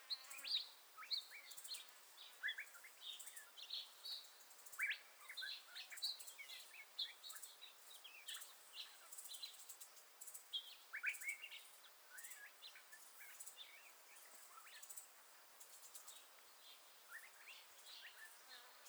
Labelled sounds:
Curve-billed Thrasher (Toxostoma curvirostre)